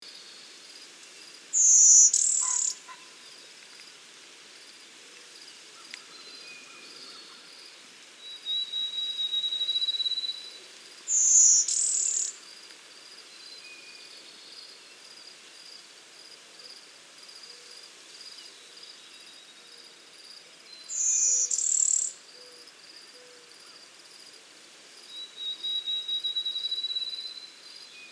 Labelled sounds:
Blue-winged Warbler (Vermivora cyanoptera)
- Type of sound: song
- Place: Afton State Park, Washington County, Minnesota, United States
- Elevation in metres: 240
- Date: 2016-06-05 7:21
- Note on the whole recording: Singing from scrub along a prairie trail. Clear and cool morning